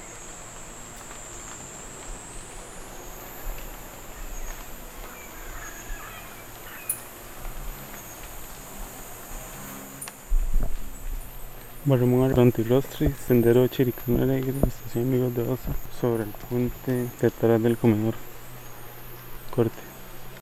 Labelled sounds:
Orange-billed Sparrow (Arremon aurantiirostris)
- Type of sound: song